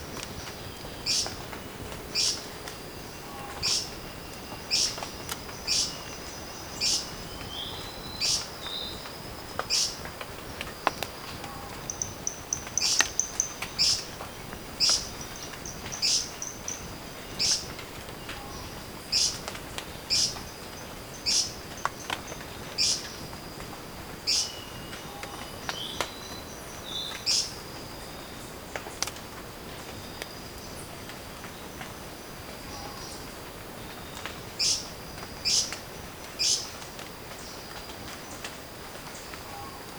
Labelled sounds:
White-whiskered Hermit (Phaethornis yaruqui)
- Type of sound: song